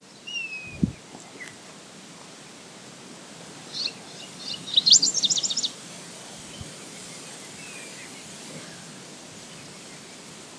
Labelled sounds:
African Grey Hornbill (Lophoceros nasutus)
- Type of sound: call
- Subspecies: epirhinus
- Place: Thabazimbi, Bosveld, Limpopo, South Africa
- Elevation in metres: 1200
- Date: 2014-09-06 12:00